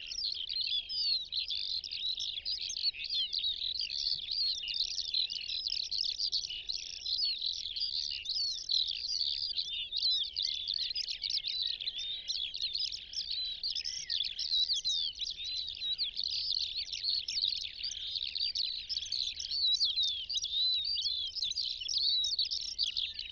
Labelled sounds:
Eurasian Skylark (Alauda arvensis)
- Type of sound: song